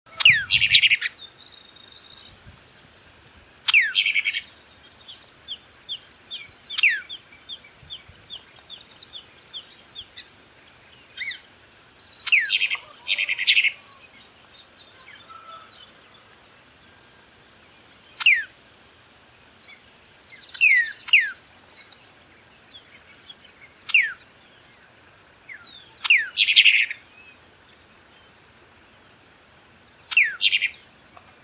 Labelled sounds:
Large Elaenia (Elaenia spectabilis)
- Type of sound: song
- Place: Piscicultura - Goiânia, Goiânia, Goiás, Brazil
- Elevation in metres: 700
- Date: 2017-12-08 07:28